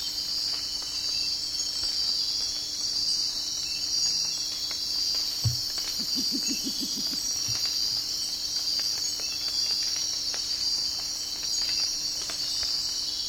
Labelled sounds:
Spectacled Owl (Pulsatrix perspicillata)